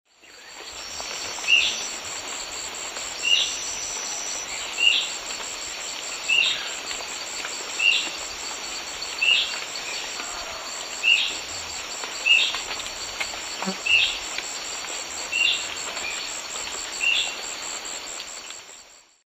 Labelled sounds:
White-browed Antbird (Myrmoborus leucophrys)
- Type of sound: call
- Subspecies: leucophrys
- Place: Pastaza: Kapawi area, left bank Río Pastaza, Ecuador
- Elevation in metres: 250